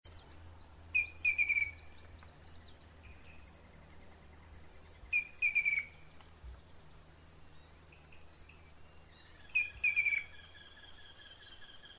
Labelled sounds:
Equatorial Antpitta (Grallaria saturata)
- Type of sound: song
- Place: Reserva Tapichalaca, Valladolid, Zamora-Chinchipe, Ecuador
- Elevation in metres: 2600
- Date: 2005-12-18 07:00